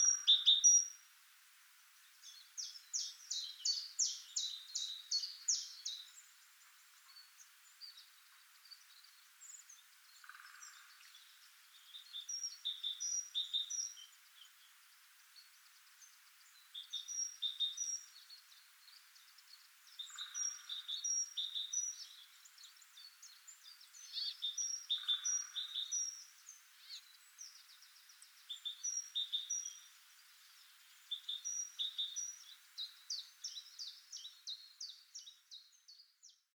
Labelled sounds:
Great Tit (Parus major)